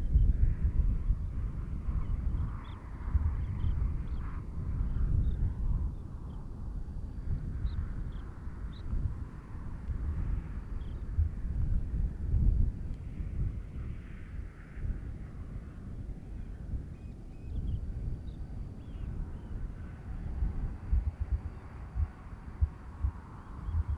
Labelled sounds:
Baird's Sandpiper (Calidris bairdii)
- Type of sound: call